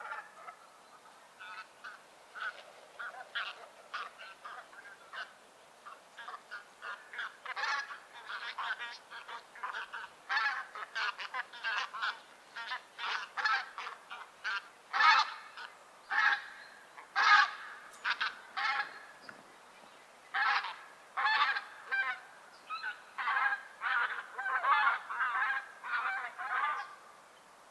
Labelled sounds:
Tundra Bean Goose (Anser serrirostris)
- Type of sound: flight call